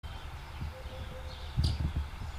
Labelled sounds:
Eurasian Crag Martin (Ptyonoprogne rupestris)
- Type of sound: alarm call
- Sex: female
- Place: río parroso, cantillana, sevilla, andalucía, Spain
- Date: 2014-05-24
- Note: Female flused. A river with natural and hornamental vegetation. Hembra se espanta del nido al pasar yo. Éste está situado bajo un puente. Un curso de río con eneas, carrizos, juncos y alguna que otra vegetación natural más, además de acacias, eucaliptos, moreras e higueras. También ruinas de varias casas